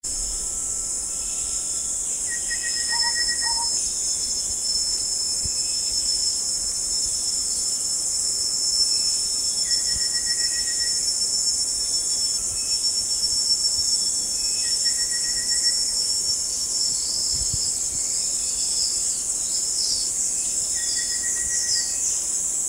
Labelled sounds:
Rufous-fronted Babbler (Cyanoderma rufifrons)
- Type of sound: song
- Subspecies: poliogaster
- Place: Borneo Rainforest Lodge, Danum Valley, Sabah, Borneo, Malaysia
- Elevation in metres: 300
- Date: 2009-08-10